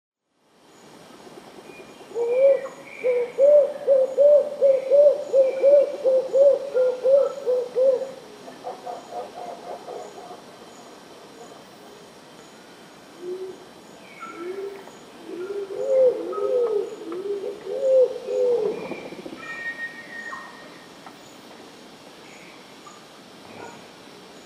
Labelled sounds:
Claret-breasted Fruit Dove (Ptilinopus viridis)
- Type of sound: song
- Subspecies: lewisii
- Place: Kaitare'ei, Kunua District, Autonomous Region of Bougainville, Papua New Guinea
- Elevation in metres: 700
- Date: 2019-10-22 16:45